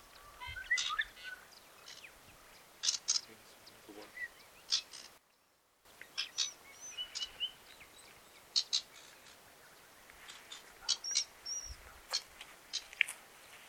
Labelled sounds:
African Reed Warbler (Acrocephalus baeticatus)
- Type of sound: call
- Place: Greater Johannesburg Metropolitan Area (near Northern Farm), City of Johannesburg Metropolitan Municipality, Gauteng, South Africa
- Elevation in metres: 1400
- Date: 2018-09-21 10:00
- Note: Typical contact notes from this species that was not heard singing in the immediate vicinity. Up to 5 individuals foraging in dry bushes 20m away from a dam, and a similar distance away from reed-beds where they are expected to breed